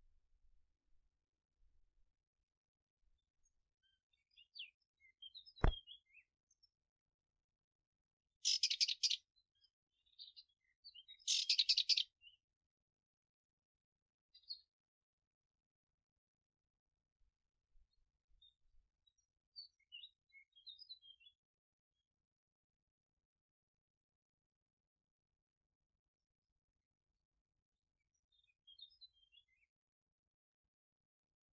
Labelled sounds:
Dartford Warbler (Curruca undata)